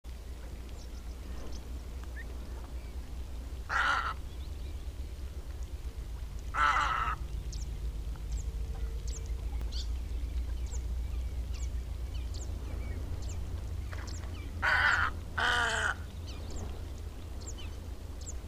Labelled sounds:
Little Egret (Egretta garzetta)
- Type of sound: call
- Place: salinas de bonanza, sanlúcar de barrameda, cádiz, andalucía, Spain
- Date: 2016-06-18